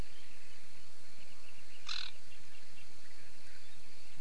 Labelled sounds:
Baillon's Crake (Zapornia pusilla)
- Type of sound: call
- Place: Arles, Bouches-du-Rhône, Provence-Alpes-Côte d'Azur, France
- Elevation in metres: 0
- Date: 2020-06-03 03:00